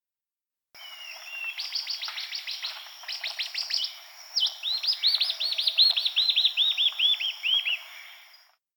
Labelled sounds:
Spot-backed Antbird (Hylophylax naevius)
- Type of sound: call, song
- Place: BDFFP, Amazonas state, Brazil
- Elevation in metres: 110